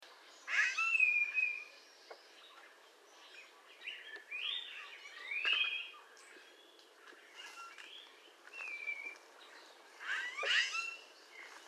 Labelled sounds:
Mexican Cacique (Cassiculus melanicterus)
- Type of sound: call
- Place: Tecuitata (pueblo), Nayarit, Mexico
- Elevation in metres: 500
- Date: 2019-04-28 08:27
- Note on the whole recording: multiple displaying birds